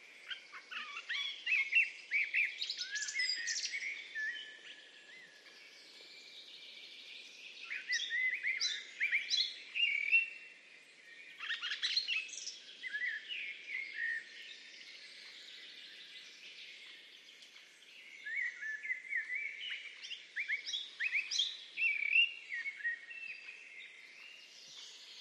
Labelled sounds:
Song Thrush (Turdus philomelos)
- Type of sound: song